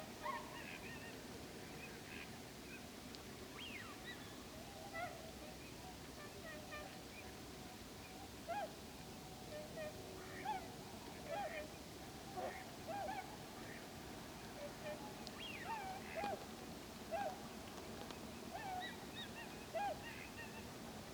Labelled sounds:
Tundra Swan (Cygnus columbianus)
- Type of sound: nocturnal flight call
- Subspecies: bewickii
- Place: Radonvilliers, Aube, Grand Est, France
- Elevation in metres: 140
- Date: 2022-01-01 00:30